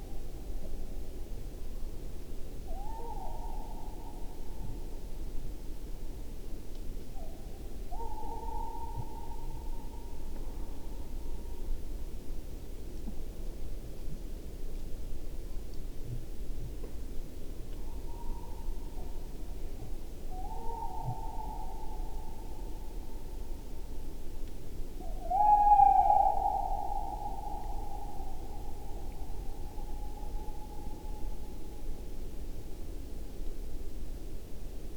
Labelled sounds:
Tawny Owl (Strix aluco)
- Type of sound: song